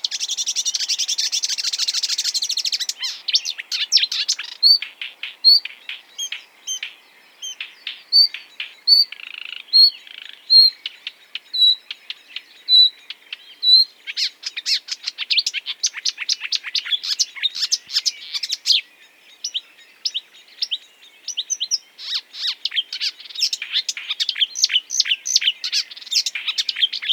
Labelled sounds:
Marsh Warbler (Acrocephalus palustris)
- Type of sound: song